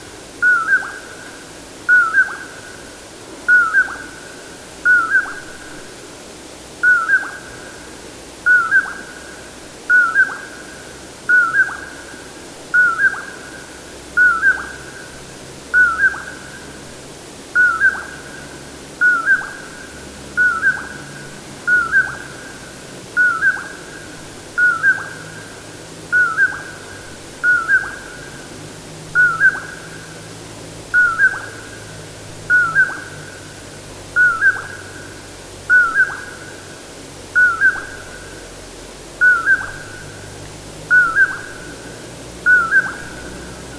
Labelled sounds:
Common Poorwill (Phalaenoptilus nuttallii)
- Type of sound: call
- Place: Buckhorn Ski Club entrance, San Gabriel Mountains, Los Angeles County, California, United States
- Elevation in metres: 2000
- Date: 2018-05-12 20:20
- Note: "Poor-will-o" calls recorded on a north-facing slope in an area of open forest with Jeffrey pine, white fir, sugar pine, incense cedar, canyon live oak, and white alder. Equipment: Sony PCM-M10 recorder, a Sennheiser ME62 microphone, and a Telinga 22 inch parabolic dish mounted on a tripod. Edits to the file: trimmed and normalized to -3 dB